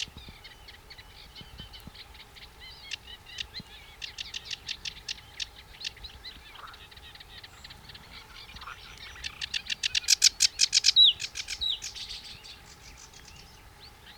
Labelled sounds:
Sedge Warbler (Acrocephalus schoenobaenus)
- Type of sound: song